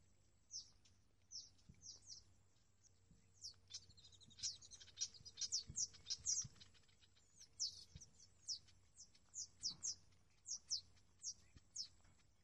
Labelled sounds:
Black-headed Weaver (Ploceus melanocephalus)